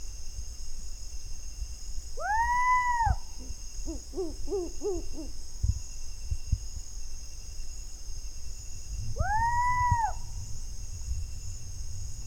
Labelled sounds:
Mottled Owl (Strix virgata)
- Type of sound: song